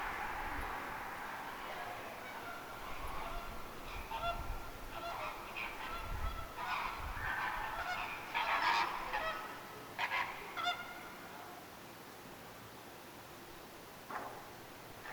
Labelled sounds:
Greater Flamingo (Phoenicopterus roseus)
- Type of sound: nocturnal flight call
- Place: Valencia city, Comunidad Valenciana, Spain
- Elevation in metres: 10
- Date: 2020-03-29 23:30